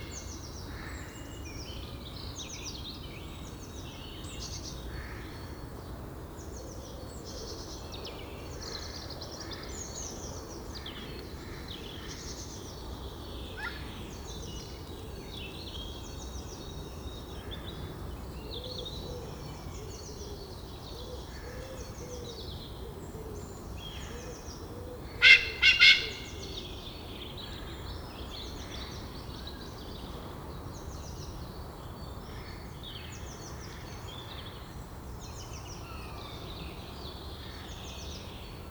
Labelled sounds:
Lady Amherst's Pheasant (Chrysolophus amherstiae)
- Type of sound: call